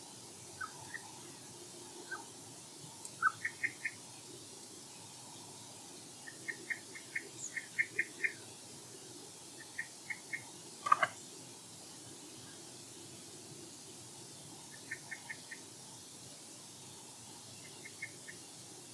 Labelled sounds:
Song Thrush (Turdus philomelos)
- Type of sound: alarm call